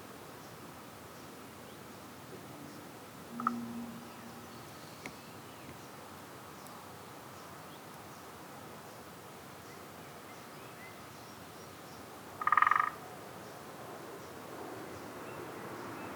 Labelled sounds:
Great Spotted Woodpecker (Dendrocopos major)
- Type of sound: drumming